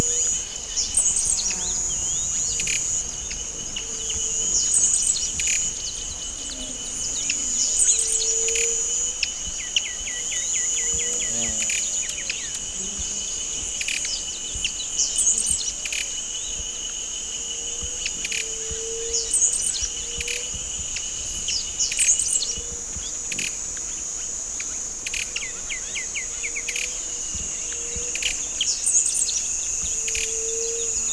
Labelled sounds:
Dull-colored Grassquit (Asemospiza obscura)
- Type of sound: song
- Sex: male
- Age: adult
- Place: Quebrada Upaquihua (Tarapoto) San Martin, Peru
- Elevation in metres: 420
- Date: 2022-11-08 06:30